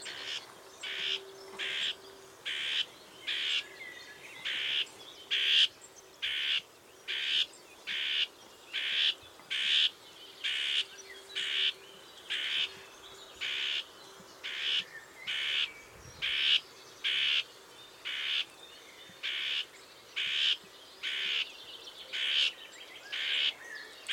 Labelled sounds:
Common Whitethroat (Curruca communis)
- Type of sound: alarm call
- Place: Arrondissement de Rambouillet (near Hermeray), Yvelines, Île-de-France, France
- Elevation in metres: 140
- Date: 2020-06-09 08:30